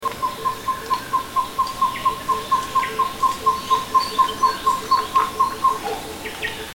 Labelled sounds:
Yellow-rumped Tinkerbird (Pogoniulus bilineatus)
- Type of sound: song
- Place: Dlinza Forest Nature Reserve, Kwazulu-Natal, South Africa
- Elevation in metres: 550
- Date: 2018-12-29 7:11